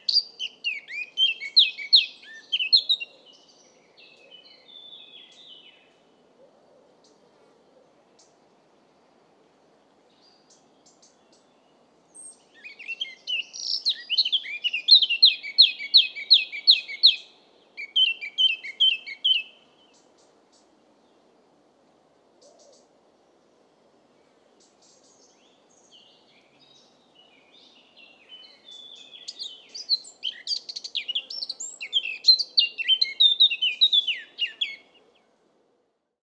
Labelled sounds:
Eurasian Blackcap (Sylvia atricapilla)
- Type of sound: song